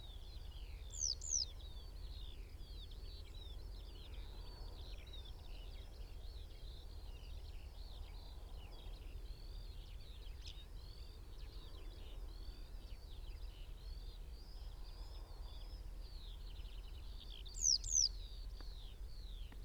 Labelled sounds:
Western Yellow Wagtail (Motacilla flava)